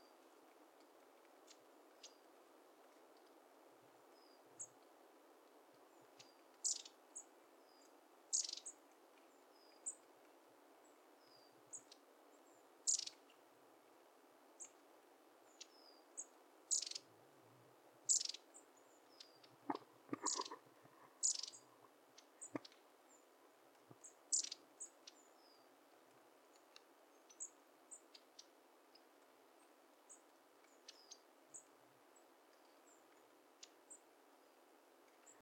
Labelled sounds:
Long-tailed Tit (Aegithalos caudatus)
- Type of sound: call